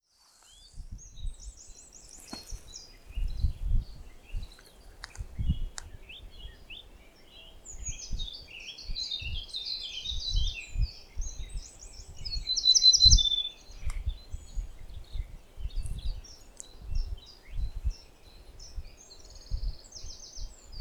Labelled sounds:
Ortolan Bunting (Emberiza hortulana)
- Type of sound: song
- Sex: male
- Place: Gmina Wisznia Mała (near Ligota Piękna), trzebnicki, Województwo dolnośląskie, Poland
- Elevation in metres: 140
- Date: 2016-04-30 07:30